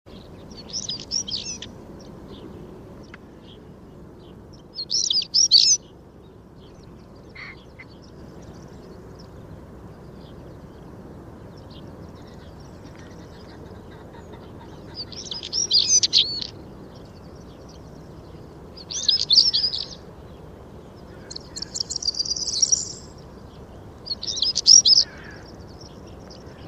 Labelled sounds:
European Stonechat (Saxicola rubicola)
- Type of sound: song
- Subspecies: rubicola
- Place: Kirschgartshausen, Mannheim, Germany
- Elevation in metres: 97
- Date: 2010-04-05 08:19